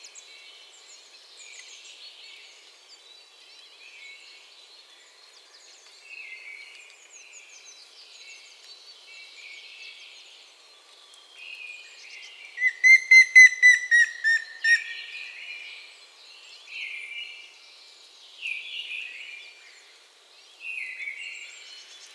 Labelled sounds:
Grey-headed Woodpecker (Picus canus)
- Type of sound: song